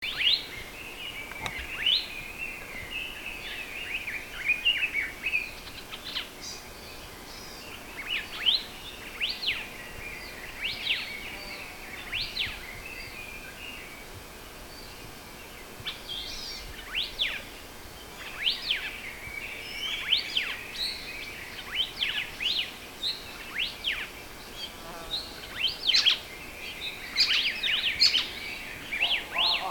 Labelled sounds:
Hawaii Elepaio (Chasiempis sandwichensis)
- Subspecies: ridgwayi
- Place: Hakalau NWR, E slope Mauna Kea, Hawai'i (Big Island), HA, United States
- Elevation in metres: 1850
- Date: 2010-06-16 13:00
- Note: C. sandwichensis has just been split and there are now three recognised species